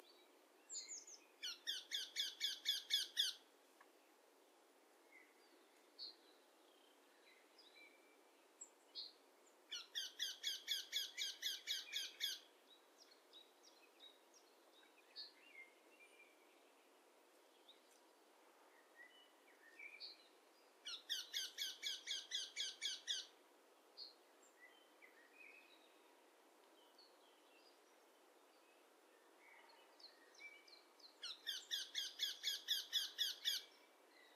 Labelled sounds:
Eurasian Wryneck (Jynx torquilla)
- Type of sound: song
- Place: Oder-Spree (near Storkow (Mark)), Brandenburg, Germany
- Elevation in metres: 40
- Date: 2020-04-20 08:38